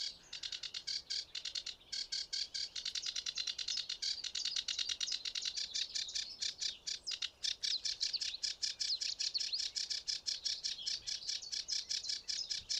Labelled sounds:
Sedge Warbler (Acrocephalus schoenobaenus)